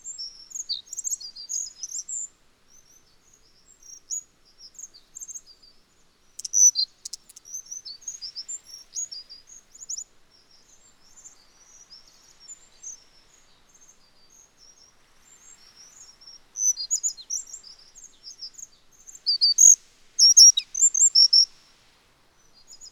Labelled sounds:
Plumbeous Water Redstart (Phoenicurus fuliginosus)
- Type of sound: song